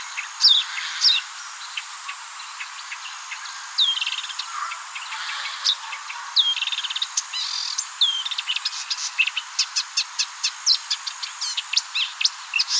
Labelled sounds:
Marsh Warbler (Acrocephalus palustris)
- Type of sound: song